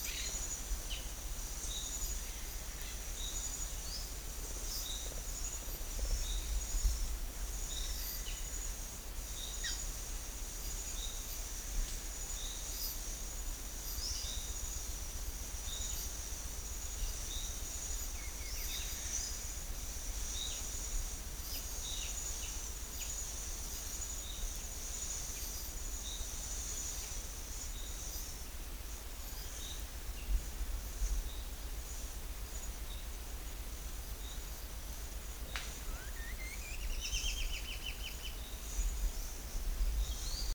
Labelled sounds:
Green-backed Becard (Pachyramphus viridis)
- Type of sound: song